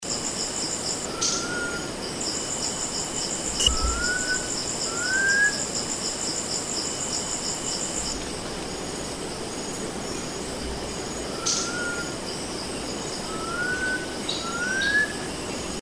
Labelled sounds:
Finsch's Rufous Thrush (Stizorhina finschi)
- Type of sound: song
- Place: Ashanti Forest Region, Ghana
- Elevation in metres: 300
- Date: 2010-03-05
- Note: Singing from thick understory